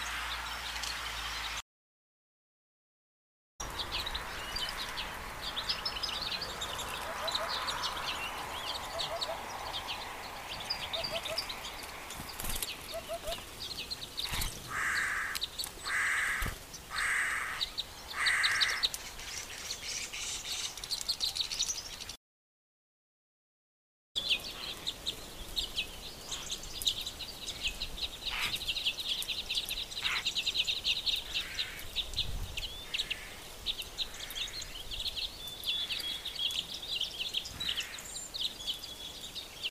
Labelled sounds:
Eurasian Hoopoe (Upupa epops)
- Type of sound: call
- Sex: female, male
- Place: refugio de la serpiente, estepa, Sevilla, Andalucía, Spain
- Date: 2015-12-21
- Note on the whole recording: Los cortes corresponden a tres saludos de pareja a lo largo de la mañana. Grabación obtenida mediante audiotrampeo, dejando la grabadora en un lugar donde hay un comedero artificial y un punto de agua. El lugar tiene un ecosistema muy particular pues es una serranía repoblada con pino carrasco, Pinus Alepensis, y con uno de los mayores sotobosques de España de palmito, chamaerops Humilis